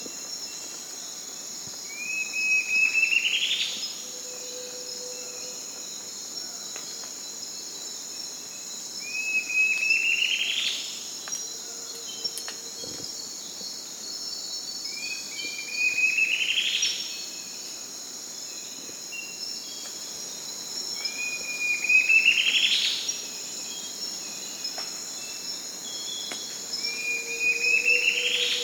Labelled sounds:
Curve-billed Scythebill (Campylorhamphus procurvoides)
- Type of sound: song
- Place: Cabo Frio, Amazonas, Brazil
- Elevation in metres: 140
- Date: 2018-07-01 05:45